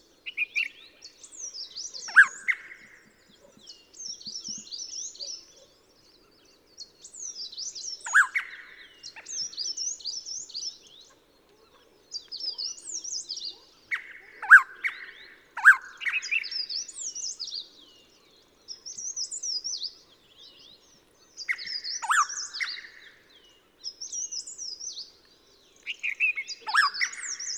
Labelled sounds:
Rusty-cheeked Scimitar Babbler (Erythrogenys erythrogenys)
- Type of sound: song